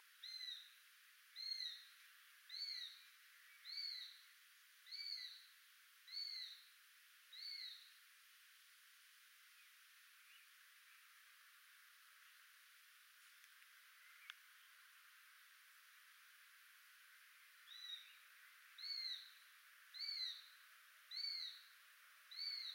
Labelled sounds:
Eurasian Sparrowhawk (Accipiter nisus)
- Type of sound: begging call, call
- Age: juvenile
- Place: Kolonia Kościelna Wieś 02 (near Kościelna Wieś), Pleszew County, Greater Poland Voivodeship, Poland
- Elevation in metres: 140
- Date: 2021-07-22 18:30
- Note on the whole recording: The recording from a small forest. Noises up to 1700 Hz were removed. The same individual as XC682692